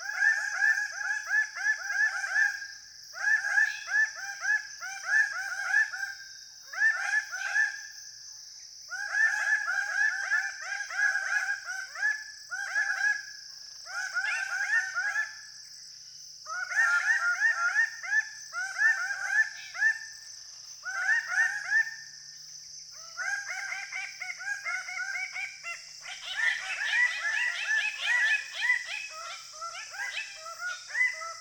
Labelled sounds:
Red Bird-of-paradise (Paradisaea rubra)
- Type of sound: song